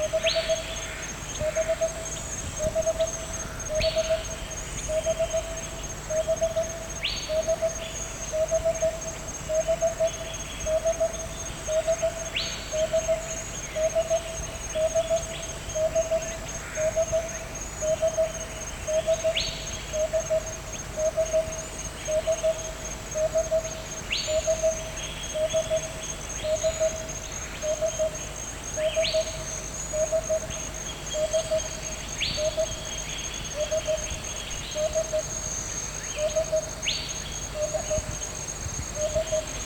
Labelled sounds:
Golden-whiskered Barbet (Psilopogon chrysopogon)
- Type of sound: call